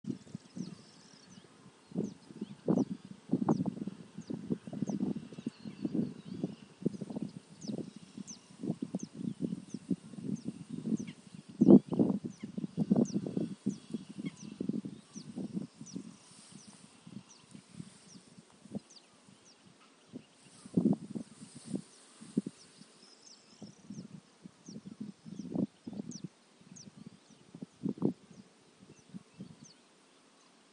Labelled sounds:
Zitting Cisticola (Cisticola juncidis)
- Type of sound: song
- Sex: male
- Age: adult
- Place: Ayvalık, Balıkesir, Turkey
- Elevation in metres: 0
- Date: 2020-04-17 14:12